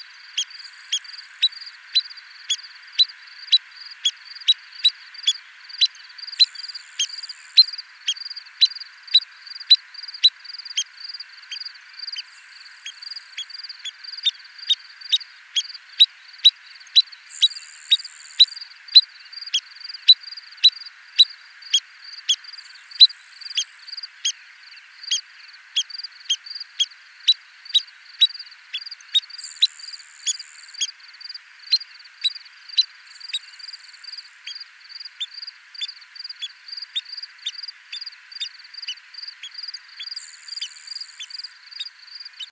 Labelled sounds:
Spotted Sandpiper (Actitis macularius)
- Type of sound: alarm call